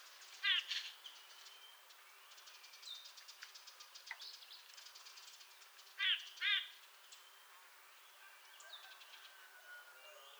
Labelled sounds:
Black-vented Oriole (Icterus wagleri)
- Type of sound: call